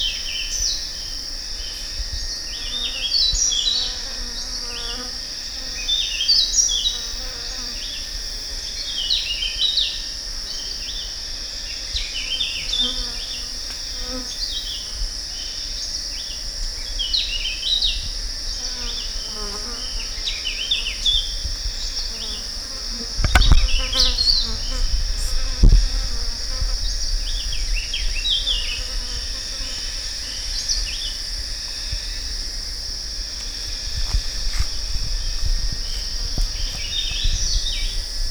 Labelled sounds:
Sulawesi Leaf Warbler (Phylloscopus nesophilus)
- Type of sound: song